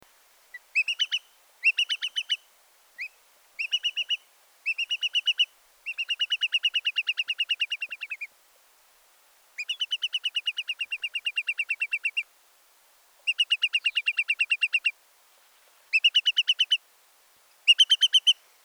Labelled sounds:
Hudsonian Whimbrel (Numenius hudsonicus)
- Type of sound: song
- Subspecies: hudsonicus
- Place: Denali Highway MP13-41, Valdez-Cordova County (near Delta Junction), Alaska, United States
- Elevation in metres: 850
- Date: 2015-06-08 07:48